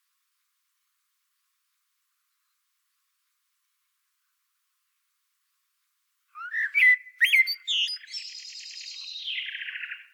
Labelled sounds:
Common Blackbird (Turdus merula)
- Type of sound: song